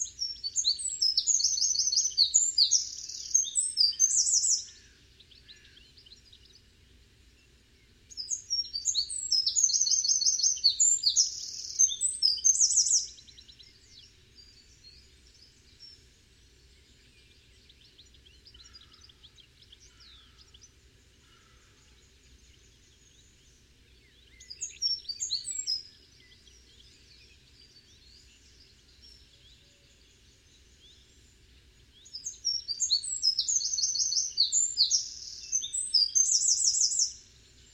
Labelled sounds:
Eurasian Wren (Troglodytes troglodytes)
- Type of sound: song
- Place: F44 - LA-CHAPELLE-SUR-ERDRE, center, France
- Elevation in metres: 30
- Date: 2017-06-05 06:30
- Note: wildtronics mono amplified DR05 AUDACITY AMPLIFIED y aufilter